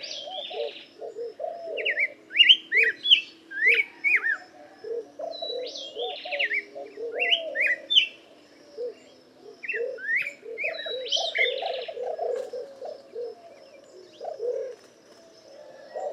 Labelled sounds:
Russet-crowned Motmot (Momotus mexicanus)